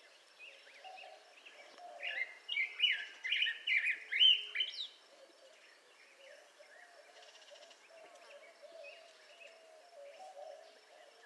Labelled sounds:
Yellow Grosbeak (Pheucticus chrysopeplus)
- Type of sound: song